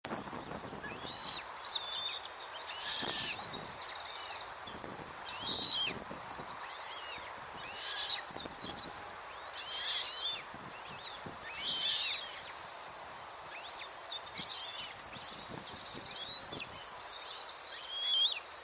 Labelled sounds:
Water Rail (Rallus aquaticus)
- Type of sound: call
- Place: Genneper Parken, Eindhoven, Noord-Brabant, Netherlands
- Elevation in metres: 20
- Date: 2018-06-18 06:51